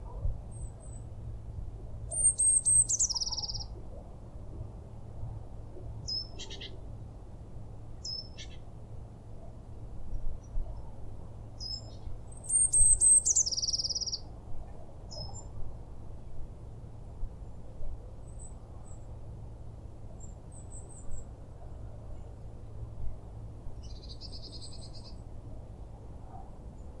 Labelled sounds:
Eurasian Blue Tit (Cyanistes caeruleus)
- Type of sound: song
- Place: Geel, Antwerpen, Vlaanderen, Belgium
- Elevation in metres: 20
- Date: 2017-01-20 11:20